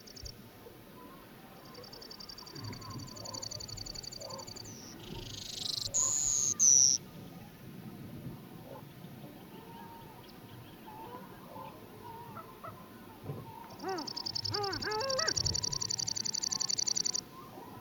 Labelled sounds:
Pechora Pipit (Anthus gustavi)
- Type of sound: song